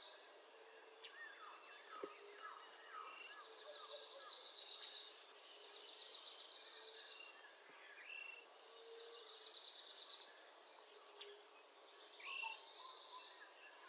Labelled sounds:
Brown Creeper (Certhia americana)